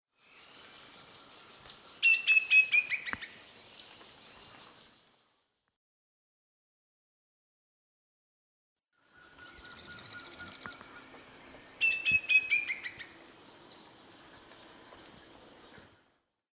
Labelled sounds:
Cinnamon Woodpecker (Celeus loricatus)
- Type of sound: call
- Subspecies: diversus
- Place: La Selva, Sarapiqui, Heredia, Costa Rica
- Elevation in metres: 35
- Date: 2010-02-14 15:32
- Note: Interval between these two call phrases was about 90 seconds; shortened here